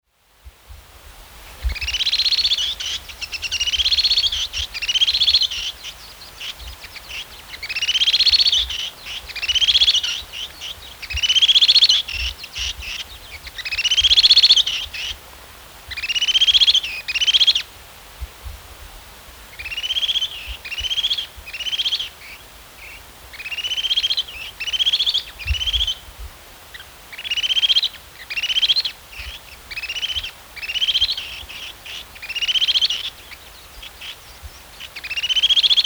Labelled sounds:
White-chinned Thistletail (Asthenes fuliginosa)
- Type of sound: song
- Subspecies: plengei
- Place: Bosque Unchog, Huanuco, Peru
- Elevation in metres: 3500